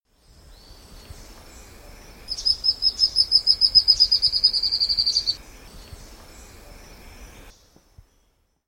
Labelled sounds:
Roraiman Antbird (Myrmelastes saturatus)
- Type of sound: song
- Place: La Escalera, Bolívar, Venezuela
- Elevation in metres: 1400
- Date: 2008-04-12 00:00